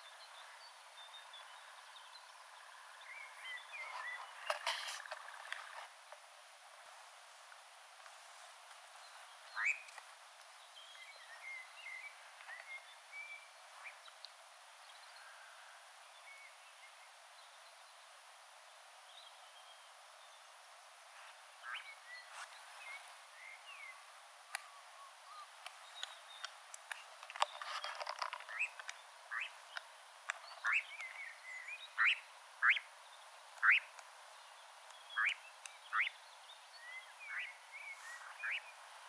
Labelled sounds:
European Nightjar (Caprimulgus europaeus)